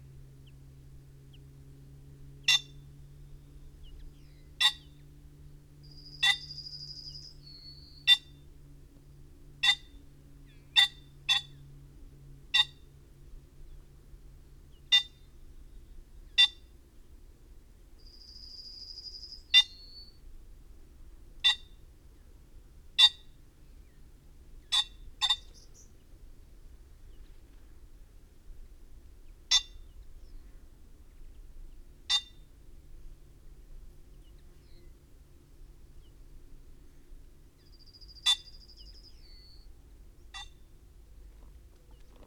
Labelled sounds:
Common Pheasant (Phasianus colchicus)
- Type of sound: call